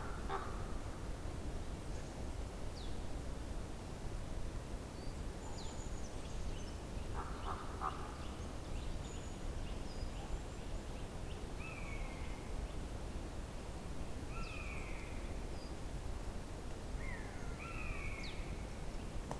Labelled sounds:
Northern Raven (Corvus corax)